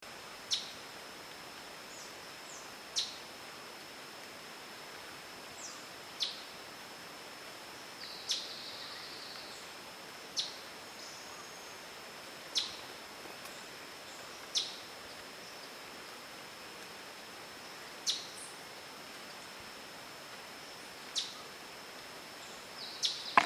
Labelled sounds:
Ruby-crowned Tanager (Tachyphonus coronatus)
- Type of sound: call
- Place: Borebi, São Paulo, Brazil
- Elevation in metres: 700
- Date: 2013-05-11 07:30